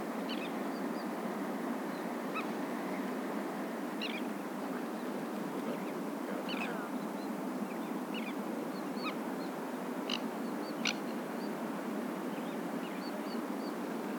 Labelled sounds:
Elegant Tern (Thalasseus elegans)
- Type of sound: call